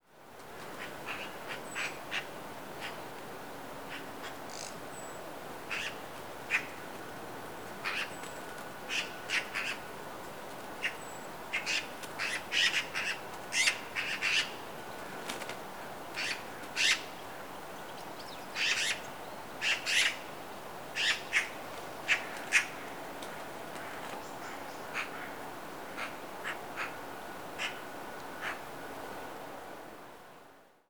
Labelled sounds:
Eurasian Magpie (Pica pica)
- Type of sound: call
- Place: Gemeinde Schlins (near Schlins), Feldkirch, Vorarlberg, Austria
- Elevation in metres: 550
- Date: 2021-12-13 11:00
- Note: ZOOM H4n Pro (+ Windshield) hidden on the ground next to compost heap, in our garden, edge of forest recording not modified